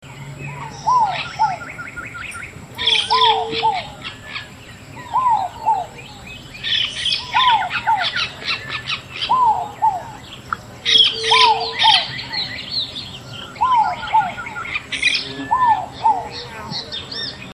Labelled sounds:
Inca Dove (Columbina inca)
- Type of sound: call
- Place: La Ensenada, Costa Rica
- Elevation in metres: 10
- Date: 2006-07-02 09:45